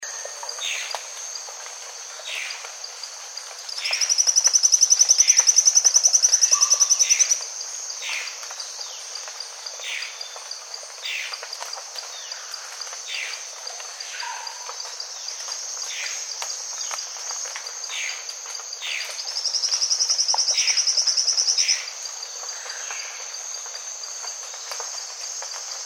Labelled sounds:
Reddish-winged Bare-eye (Phlegopsis erythroptera)
- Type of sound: call
- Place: Sacha Lodge, Sucumbios, Ecuador
- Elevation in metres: 250
- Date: 2010-01-16 06:40
- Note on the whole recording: Response to playback from unseen pair that were moving through transitional forest understory in vicinity of a pair of Myrmeciza fortis. No ants spotted, but surely they must have been Ecitons